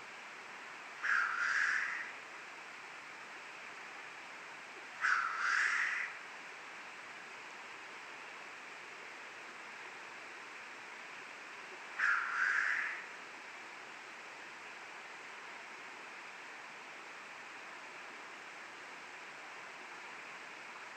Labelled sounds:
Black Grouse (Lyrurus tetrix)
- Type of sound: song